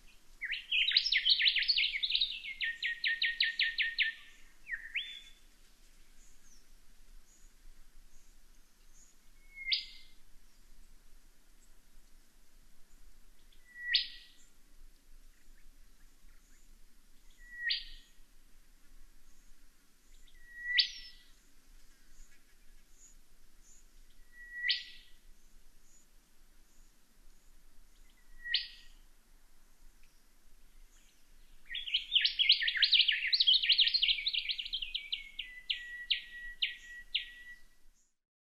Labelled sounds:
Rufous Whistler (Pachycephala rufiventris)
- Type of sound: song